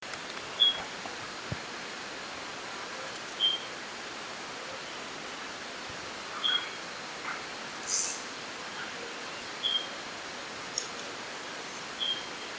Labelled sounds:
Fiery-capped Manakin (Machaeropterus pyrocephalus)
- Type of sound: call
- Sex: male
- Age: adult
- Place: Taquaral de Goiás, Taquaral de Goiás, Goiás, Brazil
- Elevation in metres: 750
- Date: 2022-06-26 8:58